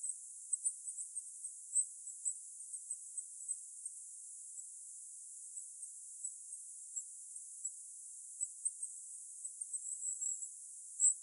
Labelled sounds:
Goldcrest (Regulus regulus)
- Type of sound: call